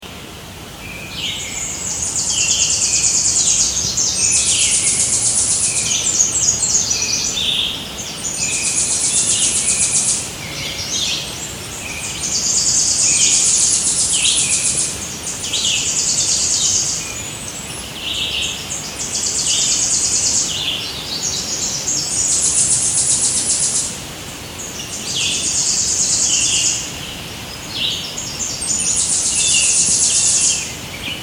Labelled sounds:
Tennessee Warbler (Leiothlypis peregrina)
- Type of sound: song
- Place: Waterloo, Waterloo Regional Municipality, Ontario, Canada
- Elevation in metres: 400
- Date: 2013-05-15 08:30
- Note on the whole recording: Two males counter-singing. I was standing directly beneath them both, <10 m above my recording device. Recorded within the interior of a second-growth deciduous forest